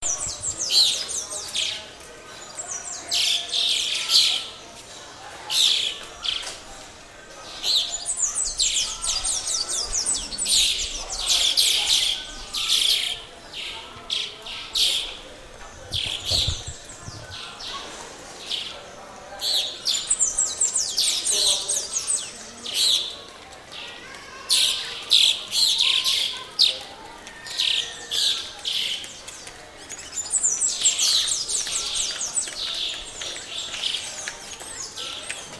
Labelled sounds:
Grey-breasted Martin (Progne chalybea)
- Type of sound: song
- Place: Lloró, Chocó, Colombia
- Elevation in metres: 50
- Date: 2014-12-16 8:40
- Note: Birds really close on a wire and the corner of a roof, a Palm Tanager close to my position can be heard between the vocalizations of the Grey-breasted Martins